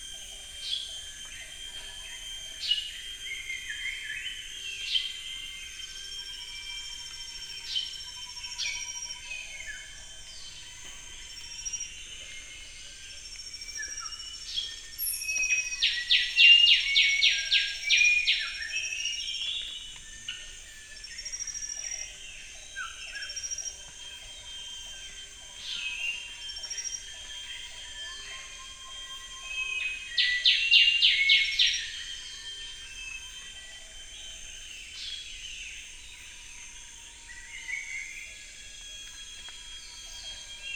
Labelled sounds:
Sooty-capped Babbler (Malacopteron affine)
- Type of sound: song